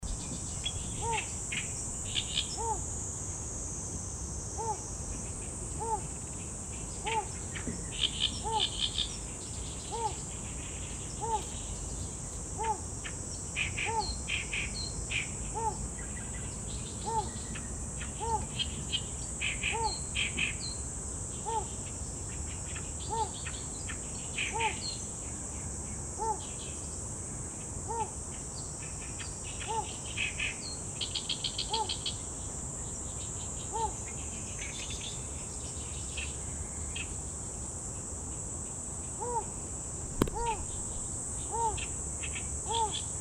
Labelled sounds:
Yellow Bittern (Ixobrychus sinensis)
- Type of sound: song
- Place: Olympic Forest Park, Beijing, China
- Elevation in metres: 40
- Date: 2022-06-21 19:30